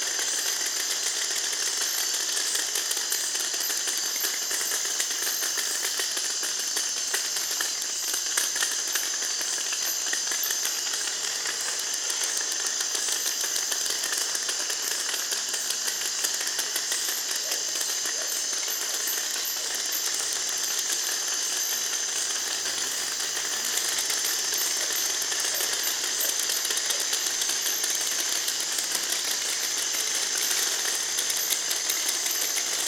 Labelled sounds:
Oilbird (Steatornis caripensis)
- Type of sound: call